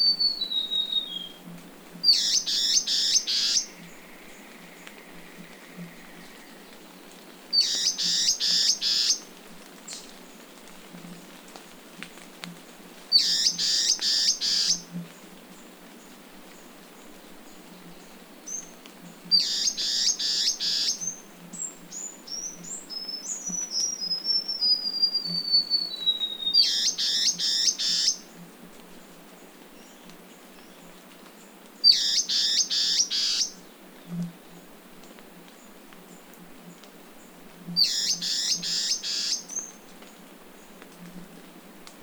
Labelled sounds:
Rufous-tailed Antbird (Drymophila genei)
- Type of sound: song